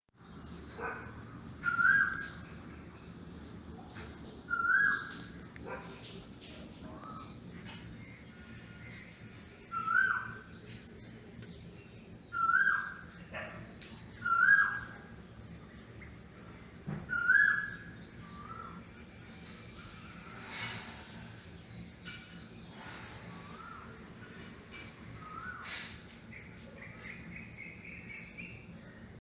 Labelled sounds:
Asian Koel (Eudynamys scolopaceus)
- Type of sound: call, song
- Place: Porvorim, Bardez (near Penha de França), North Goa, Goa, India
- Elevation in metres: 70
- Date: 2016-03-08 06:47